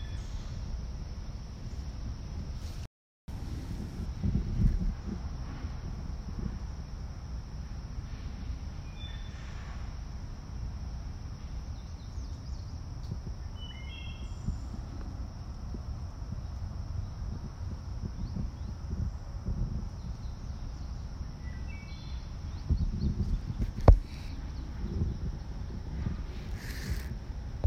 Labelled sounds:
Wood Thrush (Hylocichla mustelina)
- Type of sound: song